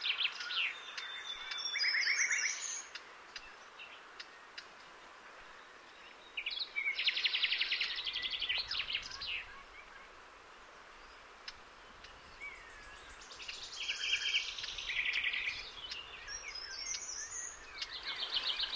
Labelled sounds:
Short-toed Treecreeper (Certhia brachydactyla)
- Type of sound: song